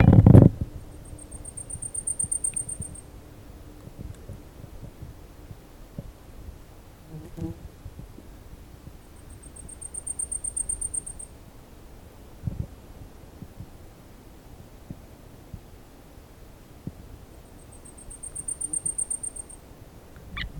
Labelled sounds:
Blackpoll Warbler (Setophaga striata)
- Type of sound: song
- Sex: male
- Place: Seal Island, Yarmouth County, Nova Scotia, Canada
- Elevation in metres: 10
- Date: 2016-06-04 10:20
- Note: Recorded on Seal Island. BAbR